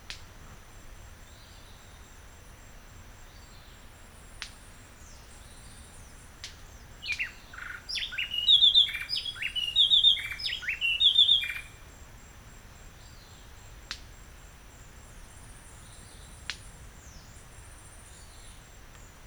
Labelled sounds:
Bay Wren (Cantorchilus nigricapillus)